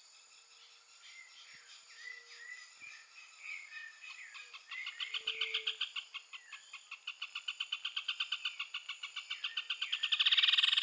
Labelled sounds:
Rufous Hornero (Furnarius rufus)